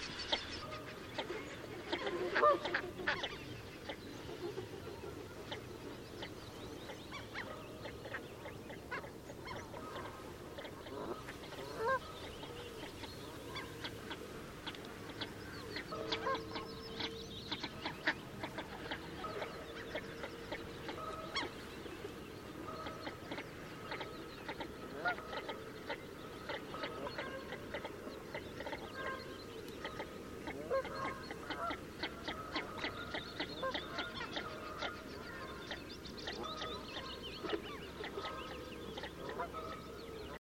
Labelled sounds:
Northern Shoveler (Spatula clypeata)